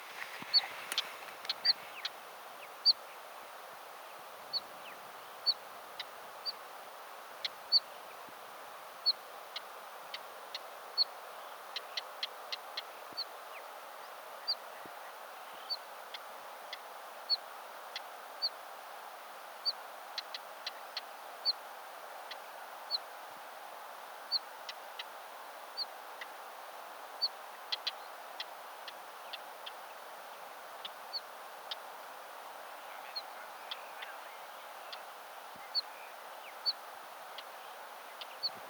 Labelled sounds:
Northern Wheatear (Oenanthe oenanthe)
- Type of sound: alarm call
- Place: La Vanoise National Park (near Termignon), Savoie, Rhone-Alpes, France
- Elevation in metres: 2100
- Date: 2021-08-01 09:00